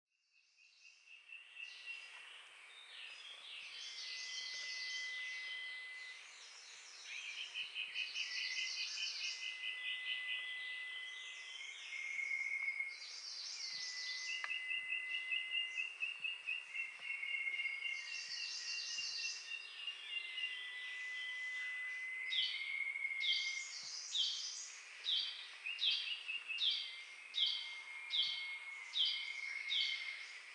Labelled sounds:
Purple Cochoa (Cochoa purpurea)
- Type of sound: song
- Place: Tambon Pong Nam Ron, Amphoe Fang, Chang Wat Chiang Mai, Thailand
- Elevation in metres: 1600
- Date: 2016-02-29 08:30